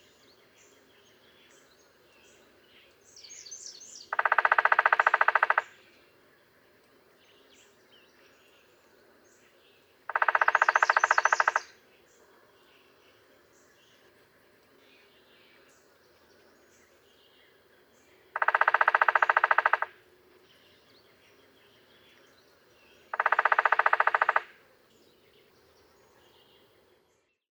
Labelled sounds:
Downy Woodpecker (Dryobates pubescens)
- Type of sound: drumming